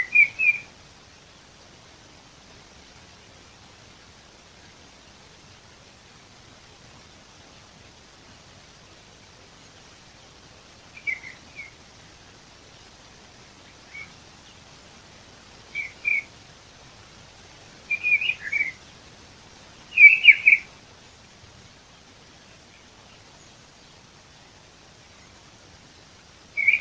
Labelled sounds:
Mistle Thrush (Turdus viscivorus)
- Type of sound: song